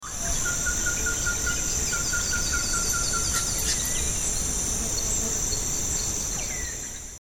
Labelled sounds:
Yellow-throated Tinkerbird (Pogoniulus subsulphureus)
- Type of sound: song
- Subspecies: flavimentum
- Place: Forêt d'Ebogo, Nyong-et-So, Cameroon
- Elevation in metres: 650
- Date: 2012-12-16 10:15